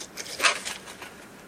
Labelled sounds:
Hooded Crow (Corvus cornix)
- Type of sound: subsong
- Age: adult
- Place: Berlin-Kreuzberg, Germany
- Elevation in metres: 40
- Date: 2022-10-21 08:16
- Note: A foraging Hooded crow (Corvus cornix) grunts. Urban enviroment with maple, poplar, basswood and plane trees, and also some bushes and lawns. Feeding place covered with gravel. Bird ID verified by automatic wildlife camera. WS853. Gain: 16 dB; NR: -6 dB; LPF: No; HPF: No. 8°C, light wind sw, overcast